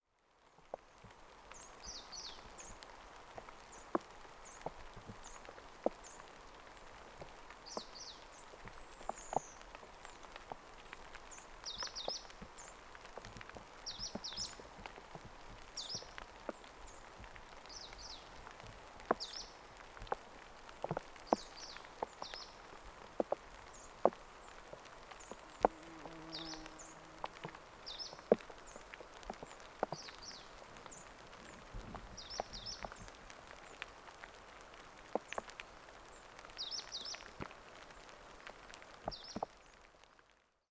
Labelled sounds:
Hume's Leaf Warbler (Phylloscopus humei)
- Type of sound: call, song
- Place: Bat-Ulzii, Övörkhangai, Mongolia
- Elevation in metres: 1900
- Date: 2019-07-18 07:30